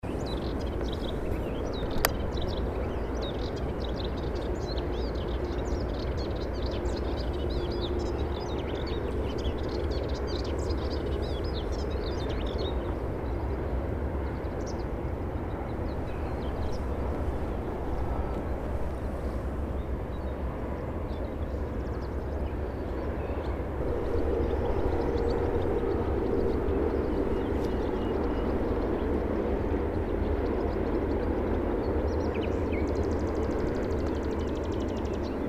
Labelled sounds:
Melodious Warbler (Hippolais polyglotta)
- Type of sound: song
- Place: Bussolengo, Verona, Veneto, Italy
- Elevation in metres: 150
- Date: 2015-04-24 08:00
- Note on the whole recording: Vegetation with some Black locust trees(Robinia pseudoacacia), and bushes of bramble (Rubus fruticosus) and wild rose (Rosa canina)